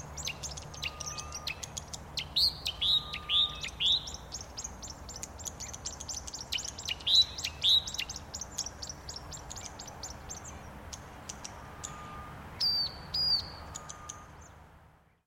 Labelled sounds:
Red-faced Cisticola (Cisticola erythrops)